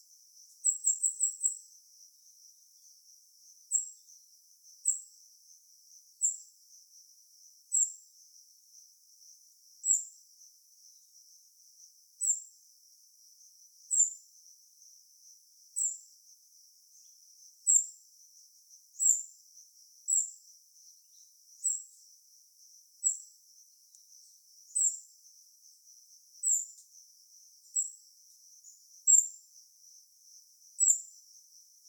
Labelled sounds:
Western Spindalis (Spindalis zena)
- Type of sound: call
- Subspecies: benedicti
- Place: S of Cozumel town, Cozumel Is., Quintana Roo, Mexico
- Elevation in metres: 10
- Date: 2016-08-12 08:00